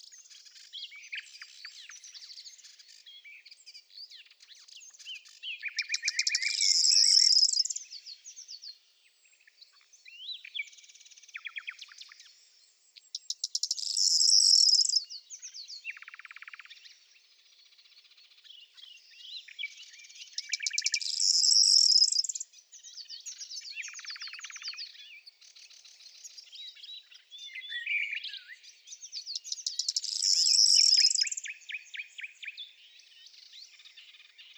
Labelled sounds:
Corn Bunting (Emberiza calandra)
- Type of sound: song